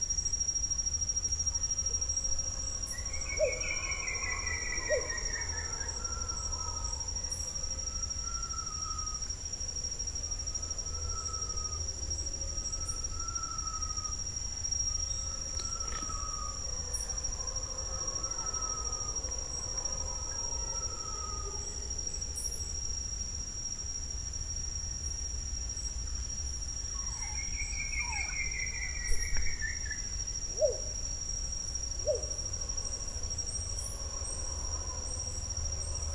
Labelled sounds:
Mottled Owl (Strix virgata)
- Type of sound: song